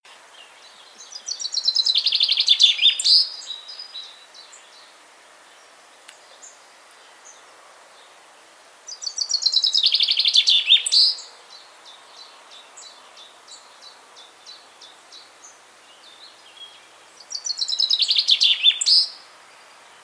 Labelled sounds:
Common Chaffinch (Fringilla coelebs)
- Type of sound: song
- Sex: male
- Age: adult
- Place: Geel, Antwerpen, Vlaanderen, Belgium
- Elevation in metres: 20
- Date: 2020-04-16 14:30